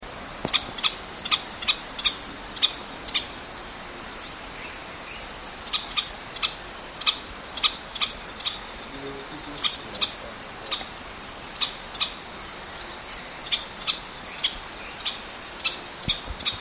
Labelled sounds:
Bahia Spinetail (Synallaxis cinerea)
- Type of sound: song
- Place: Boa Nova, Wet Forest, state of Bahia, Brazil
- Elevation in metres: 700
- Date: 2014-01-16 11:00